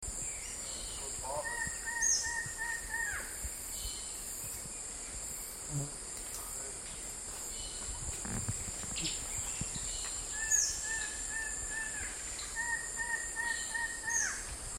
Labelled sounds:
Plain-winged Antshrike (Thamnophilus schistaceus)
- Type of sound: song
- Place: Sani lodge, Napo, Ecuador
- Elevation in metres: 200
- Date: 2006-11-28 11:00